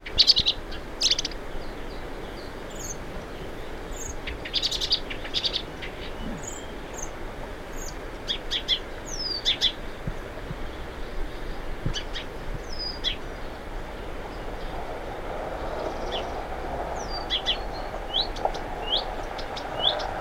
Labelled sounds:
Blyth's Reed Warbler (Acrocephalus dumetorum)
- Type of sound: song
- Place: Borgholm, Kalmar län, Sweden
- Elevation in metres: 0
- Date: 2017-06-04 12:00